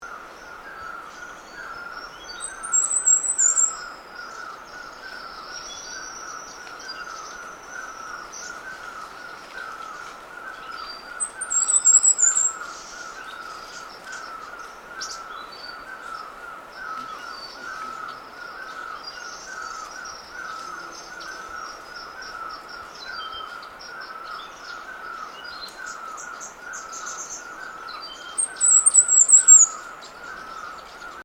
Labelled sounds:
Chestnut-crowned Warbler (Phylloscopus castaniceps)
- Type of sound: song
- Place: Bompu, Arunachal Pradesh, India
- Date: 2009-02-16